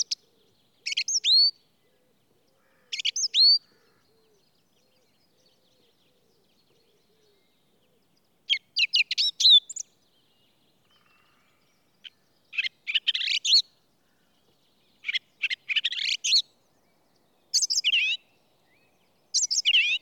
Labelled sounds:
Song Thrush (Turdus philomelos)
- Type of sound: song